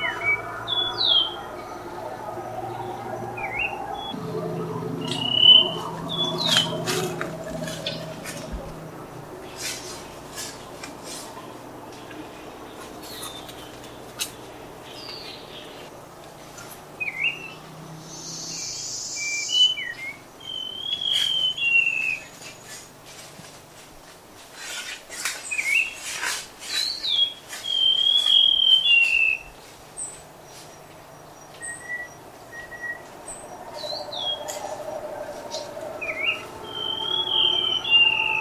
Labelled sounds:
White-tailed Flycatcher (Cyornis concretus)
- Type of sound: song